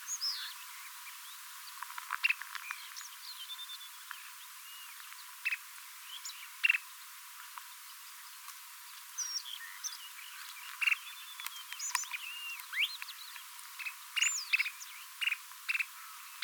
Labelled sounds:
Kentish Plover (Charadrius alexandrinus)
- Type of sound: call